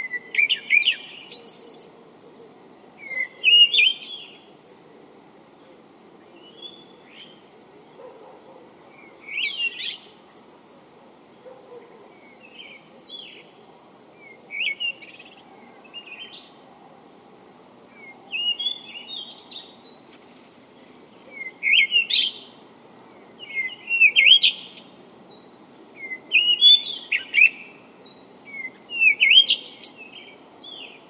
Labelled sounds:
Cape Robin-Chat (Cossypha caffra)
- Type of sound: song